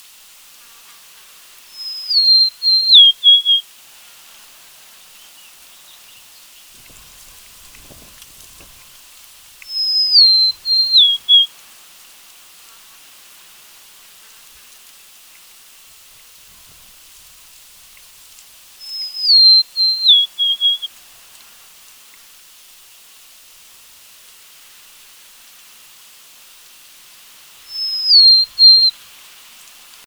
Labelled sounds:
Golden-crowned Sparrow (Zonotrichia atricapilla)
- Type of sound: song